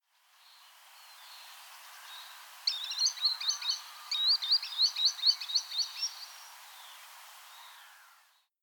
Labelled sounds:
Green Sandpiper (Tringa ochropus)
- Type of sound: flight call
- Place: Hällögern; Västerbotten, Sweden
- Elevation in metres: 0
- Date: 2020-08-02 04:30